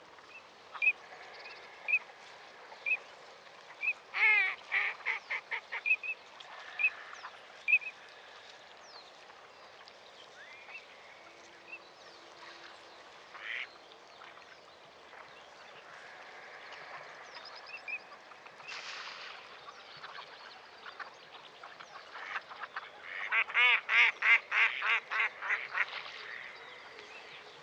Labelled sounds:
Eurasian Teal (Anas crecca)
- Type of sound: flight call
- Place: Saulgé, Vienne, Aquitaine-Limousin-Poitou-Charentes, France
- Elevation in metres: 130
- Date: 2021-01-17 09:00